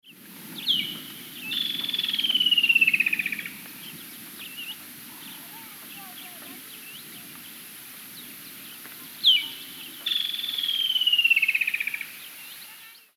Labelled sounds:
Woodland Kingfisher (Halcyon senegalensis)
- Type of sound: song
- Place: Vaalkop Dam, Bird Sanctuary section, North West, South Africa
- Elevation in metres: 1000
- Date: 2016-12-24 09:00
- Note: Just a short sequence with two song phrases - this call can often be heard for very long periods in mid-summer in wooded habitats. Loud and easily identified